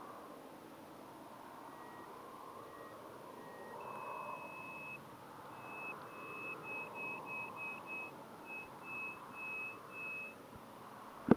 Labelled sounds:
Greater Hoopoe-Lark (Alaemon alaudipes)
- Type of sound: song
- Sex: male
- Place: Hassilabied, Errachidia Province, Drâa-Tafilalet, Morocco
- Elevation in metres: 750
- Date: 2022-02-26 09:00